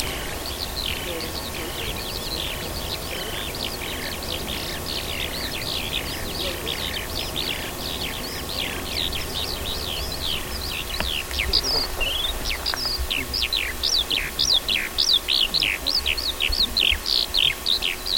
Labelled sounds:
Oriental Skylark (Alauda gulgula)
- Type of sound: song